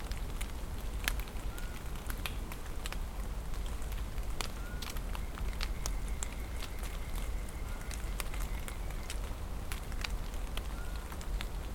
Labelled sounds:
Eurasian Scops Owl (Otus scops)
- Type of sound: song
- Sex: male
- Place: Stupava, Malacky, Bratislava Region, Slovakia
- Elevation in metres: 140
- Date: 2014-05-09 21:00
- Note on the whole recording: Song of Otus scops in the rain